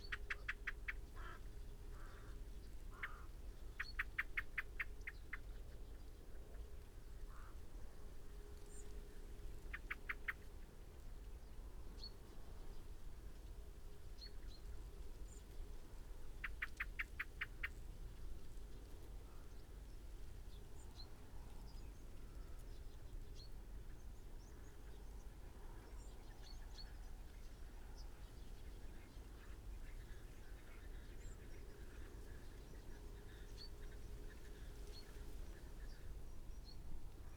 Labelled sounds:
Common Blackbird (Turdus merula)
- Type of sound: call